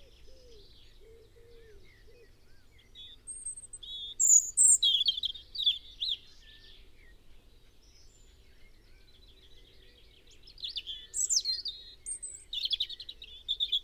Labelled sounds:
European Robin (Erithacus rubecula)
- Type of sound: song